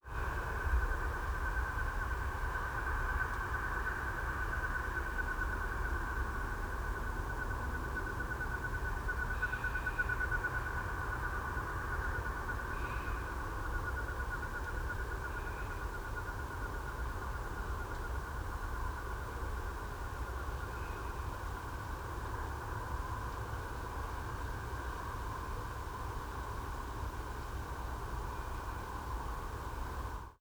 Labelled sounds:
Common Goldeneye (Bucephala clangula)
- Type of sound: nocturnal flight call
- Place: Knockabbey, Louth, County Louth, Ireland
- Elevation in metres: 40
- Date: 2023-03-05 19:30